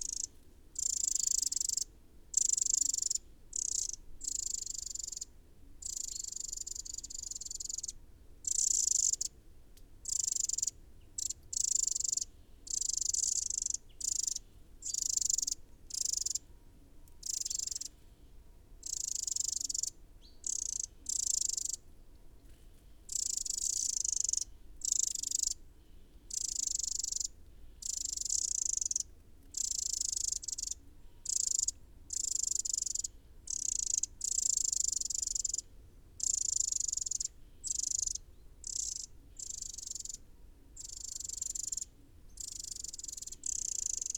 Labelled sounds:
Eurasian Wren (Troglodytes troglodytes)
- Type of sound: call